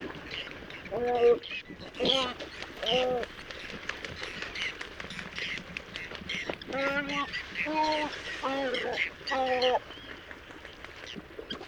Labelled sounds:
Great White Pelican (Pelecanus onocrotalus)
- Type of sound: call
- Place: Comuna Pardina, Județul Tulcea, Romania
- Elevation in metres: 0
- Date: 2014-06-25 14:00